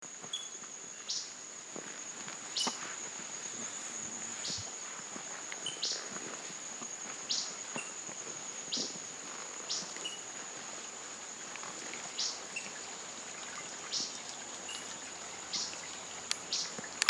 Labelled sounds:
Acadian Flycatcher (Empidonax virescens)
- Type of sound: song
- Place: Junín, Nariño, Colombia
- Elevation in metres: 1000
- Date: 2020-02-19 16:35
- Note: Grabación realizada con Grabadora Sony ICD-PX470, en la RNA El Pangan Borde Carretera Sector Vereda El Gualte, grabando la especie Lophotriccus pileatus cerca a una zona con una cañada se detectó el canto a un metro y medio del piso sin embargo al intentar acercarse para grabar dejo de cantar. Recording made with Sony ICD-PX470 Recorder, in the RNA El Pangan Edge Road Sector Vereda El Gualte, recording the species Lophotriccus pileatus; near an area with a deep thiny stream a song was detected over the floor aprox. a meter and a half. However when trying to approach to record he stopped singing